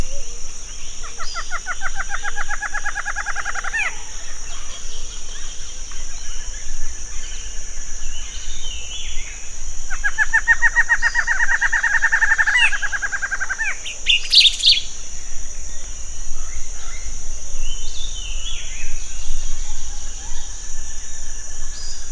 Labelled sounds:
Barred Antshrike (Thamnophilus doliatus)
- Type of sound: song
- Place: Monkey Bay Wildlife Sanctuary, Belize
- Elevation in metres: 30
- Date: 2023-04-26 06:36